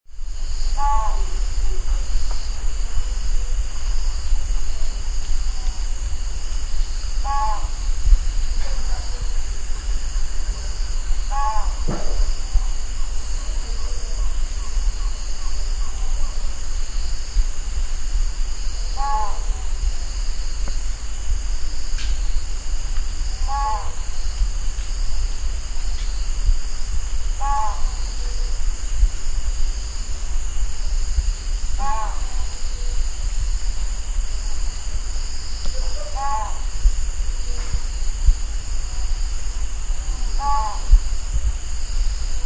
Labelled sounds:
Broad-billed Motmot (Electron platyrhynchum)
- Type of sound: song
- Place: Amazon Manu Lodge, Madre de Dios, Peru
- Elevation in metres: 260
- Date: 2010-08-08 14:30